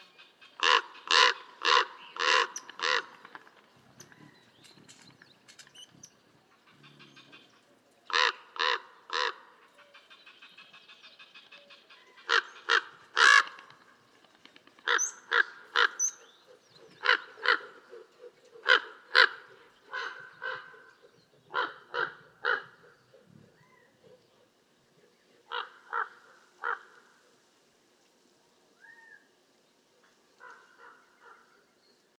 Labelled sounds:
Northern Raven (Corvus corax)
- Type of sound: call